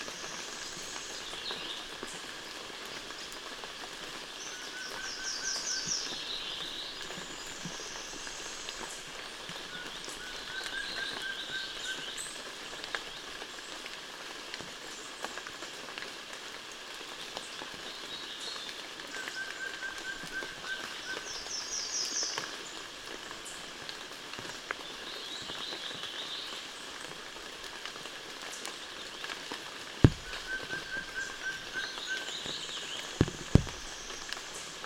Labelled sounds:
Wing-barred Piprites (Piprites chloris)
- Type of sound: song
- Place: PNR Galilea, La Cominera, Colombia
- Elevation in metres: 1700
- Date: 2022-05-16 10:26
- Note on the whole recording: Con bandada mixta de dosel